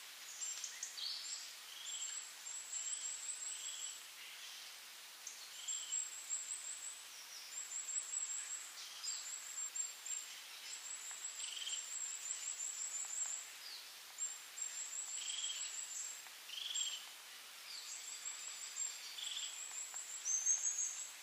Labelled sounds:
Common Firecrest (Regulus ignicapilla)